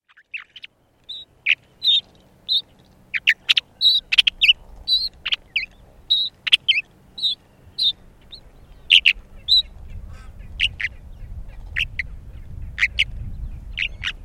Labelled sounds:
Galapagos Mockingbird (Mimus parvulus)
- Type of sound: song
- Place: Isla Genovesa, Galapagos, Ecuador
- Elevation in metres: 40
- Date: 2016-07-30 15:30
- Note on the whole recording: Bird perched on low cliff by beach, singing very close to the mic. Also Red-billed Tropicbird shrieking in background during display flights